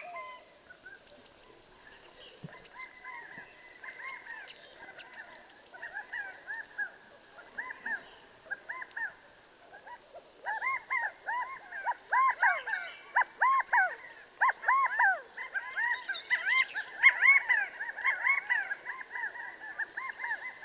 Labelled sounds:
California Quail (Callipepla californica)